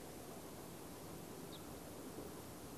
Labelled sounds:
Ortolan Bunting (Emberiza hortulana)
- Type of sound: flight call
- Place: Arnhem, Arnhem, Gelderland, Netherlands
- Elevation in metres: 10
- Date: 2017-09-04 00:16
- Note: nocturnal 'tew'-call, maybe 'tup'-call